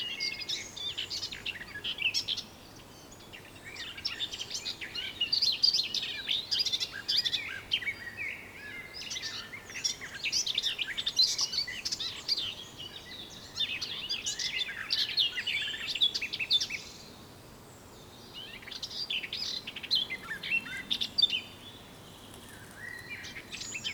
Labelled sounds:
Garden Warbler (Sylvia borin)
- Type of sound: song